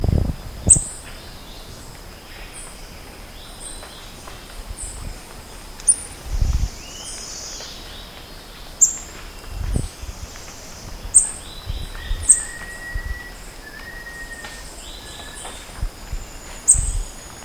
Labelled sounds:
Fiery-throated Fruiteater (Pipreola chlorolepidota)
- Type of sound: call
- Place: Macas / Cerro El Quílamo, Ecuador
- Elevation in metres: 1000
- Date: 2011-05-22 8:10